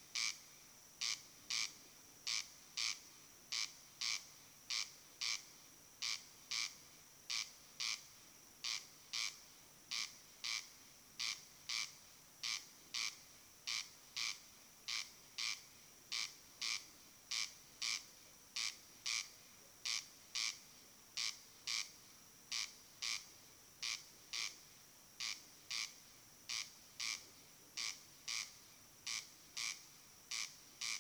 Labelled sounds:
Corn Crake (Crex crex)
- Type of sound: call